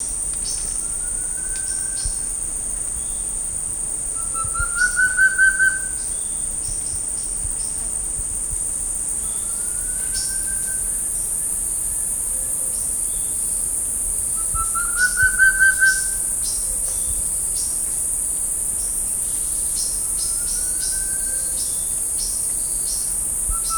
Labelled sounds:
Streak-chested Antpitta (Hylopezus perspicillatus)
- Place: San Cipriano, Buenaventura, Valle del Cauca, Colombia
- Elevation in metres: 80
- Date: 2023-06-20 07:00